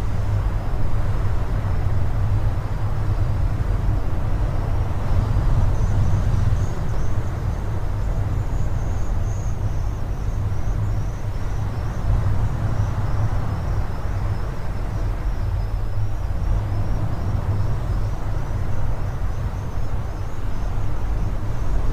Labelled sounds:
White-rumped Swift (Apus caffer)